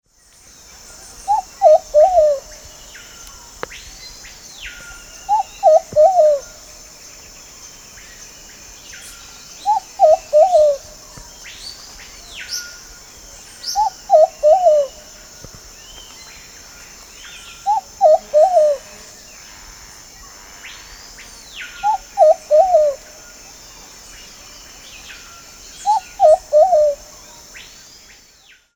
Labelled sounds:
Plumbeous Pigeon (Patagioenas plumbea)
- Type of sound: song
- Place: ExplorNapo and ACTS, Loreto, Peru
- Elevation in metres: 100
- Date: 2011-08-09 12:20
- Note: Canopy of terra firme